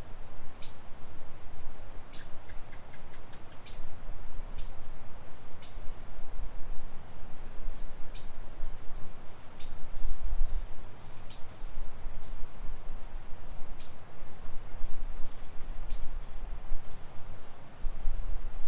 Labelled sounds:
Northern Waterthrush (Parkesia noveboracensis)
- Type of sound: call